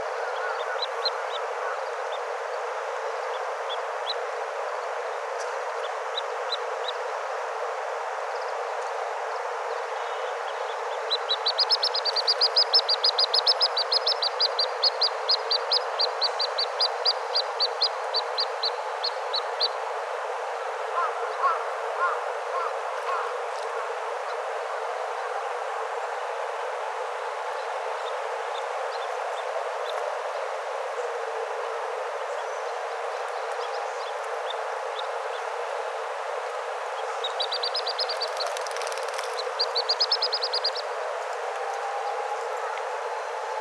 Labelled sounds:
Little Grebe (Tachybaptus ruficollis)
- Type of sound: call